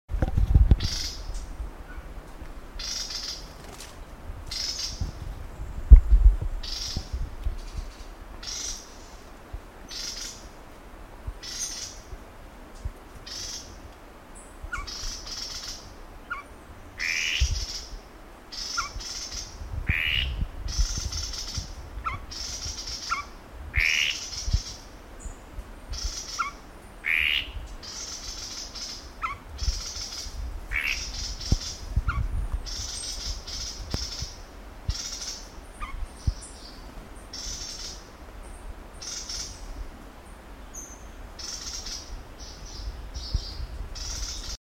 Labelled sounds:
Sinaloa Wren (Thryophilus sinaloa)
- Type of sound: call
- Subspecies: sinaloa
- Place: Laguna la María, Comala, Colima, Mexico
- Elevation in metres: 1400
- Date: 2015-08-09 12:30